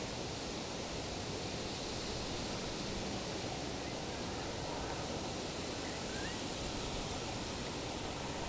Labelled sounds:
Common Quail (Coturnix coturnix)
- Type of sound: nocturnal flight call
- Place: Moeskroen, Henegouwen, Waals Gewest, Belgium
- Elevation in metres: 30
- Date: 2020-05-23 01:35